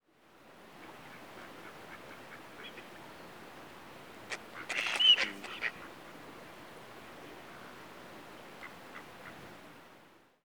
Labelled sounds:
Mallard (Anas platyrhynchos)
- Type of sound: call
- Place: Gemeinde Thüringen (near Thüringen), Bludenz, Vorarlberg, Austria
- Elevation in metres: 700
- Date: 2022-01-02 10:30
- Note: Grunzpfiff